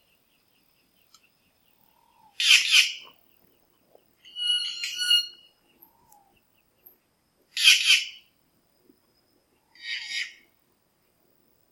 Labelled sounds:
Inca Jay (Cyanocorax yncas)